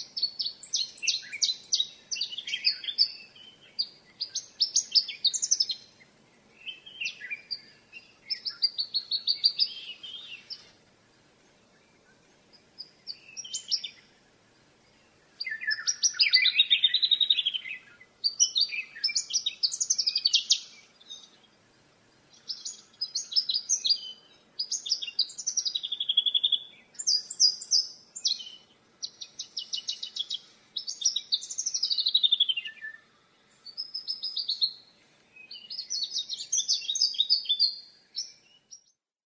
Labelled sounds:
Brown Woodland Warbler (Phylloscopus umbrovirens)
- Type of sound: song